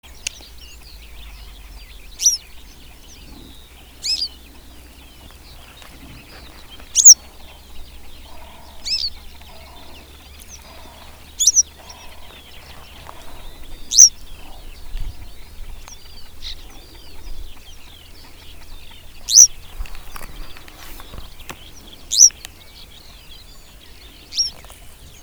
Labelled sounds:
Western Yellow Wagtail (Motacilla flava)
- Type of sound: call
- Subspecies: beema
- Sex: female, male
- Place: Abzelilovskiy rayon, Respublika Bashkortostan, Russian Federation
- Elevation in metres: 400
- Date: 2016-05-06 07:00